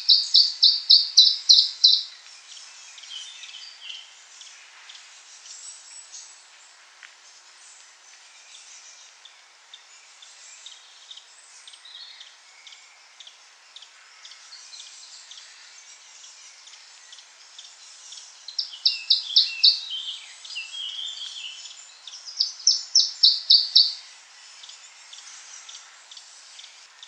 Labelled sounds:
Iberian Chiffchaff (Phylloscopus ibericus)
- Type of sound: song